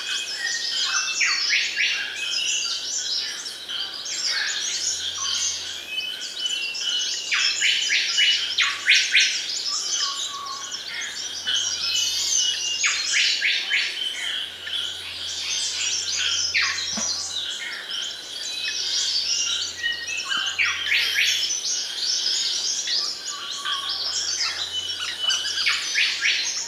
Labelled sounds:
Hooded Whistler (Pachycephala implicata)
- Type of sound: song